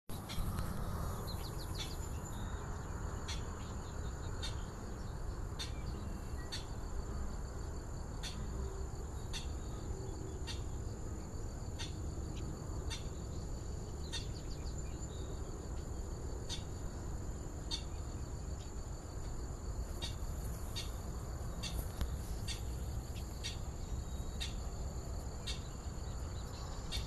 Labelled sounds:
Ridgway's Rail (Rallus obsoletus)
- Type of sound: call
- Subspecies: yumanensis
- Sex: male
- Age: adult
- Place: Location is generalized due to extreme sensitivity of species (federal endangered/threatened), United States
- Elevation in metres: 360
- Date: 2020-07-08 06:30
- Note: Recorded as heard, no editing. Bird in dense cattail cover before emerging and flying across large pond. Appears to be adult male. Background is wind and other birds typical of western cattail marsh in Mojave Desert